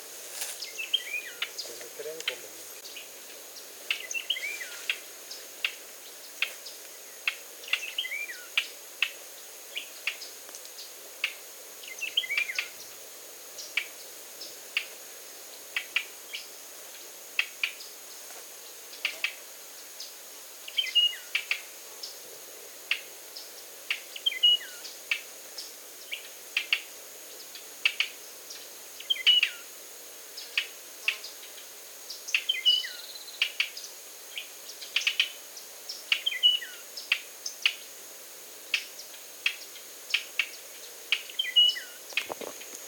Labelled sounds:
White-bellied Wren (Uropsila leucogastra)
- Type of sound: song
- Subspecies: pacifica
- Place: Barra de Potosí, Petatlán, Guerrero, Mexico
- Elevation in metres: 10
- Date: 2021-12-14 09:00